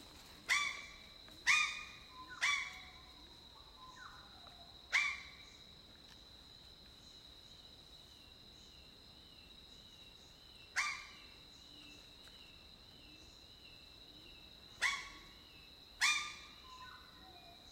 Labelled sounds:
Grey Crow (Corvus tristis)